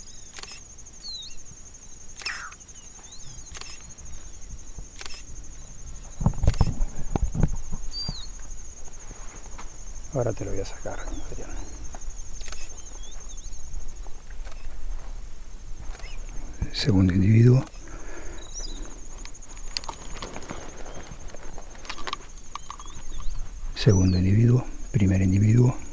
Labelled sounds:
Ibera Seedeater (Sporophila digiacomoi)